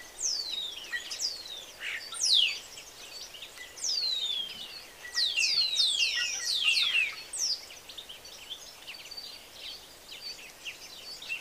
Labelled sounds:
Spotless Starling (Sturnus unicolor)
- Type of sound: call